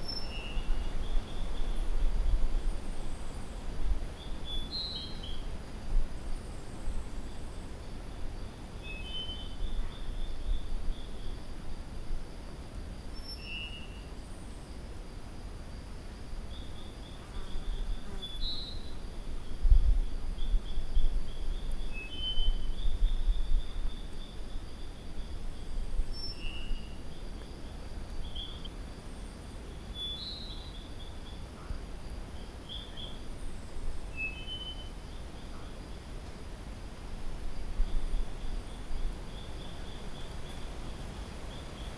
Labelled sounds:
Varied Solitaire (Myadestes coloratus)
- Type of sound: song